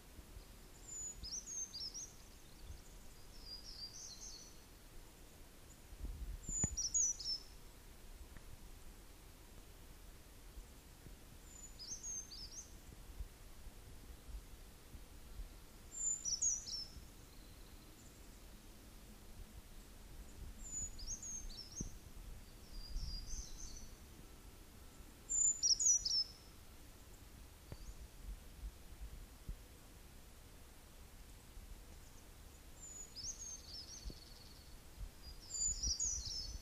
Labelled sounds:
Brown Creeper (Certhia americana)
- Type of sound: song